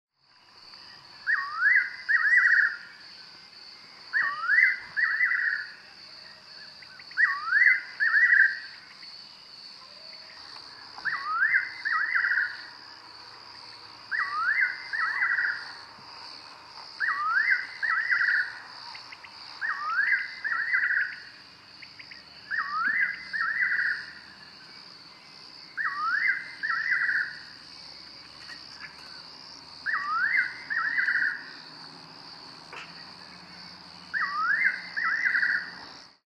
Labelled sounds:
Fiery-necked Nightjar (Caprimulgus pectoralis)
- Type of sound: song
- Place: Creighton area, Kwazulu-Natal, South Africa
- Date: 2014-10-29 05:00